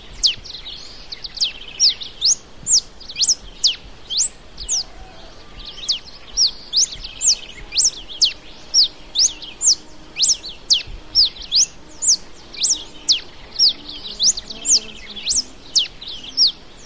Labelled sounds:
Ringed Warbling Finch (Microspingus torquatus)
- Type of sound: song